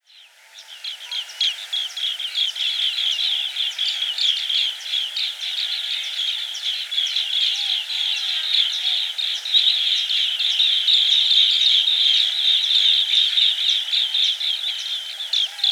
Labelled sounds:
Asian Green Bee-eater (Merops orientalis)
- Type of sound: flight call
- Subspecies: ferrugeiceps
- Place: Nyaung-U, Mandalay Region, Myanmar
- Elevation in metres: 70
- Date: 2019-11-19 11:12
- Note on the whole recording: 21 individuals flying overhead